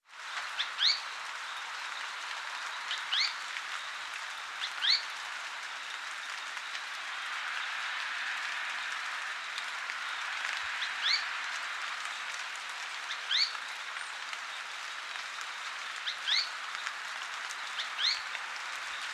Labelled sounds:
Azara's Spinetail (Synallaxis azarae)
- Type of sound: song
- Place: Abra Patricia road, San Martín, Peru
- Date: 2007-12-28 06:15
- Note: ID certainty 100%. (Archiv. tape 523 side A track 2 seq. A)